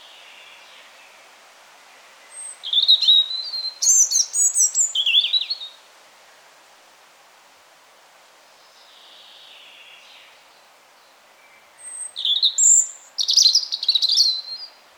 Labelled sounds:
European Robin (Erithacus rubecula)
- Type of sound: song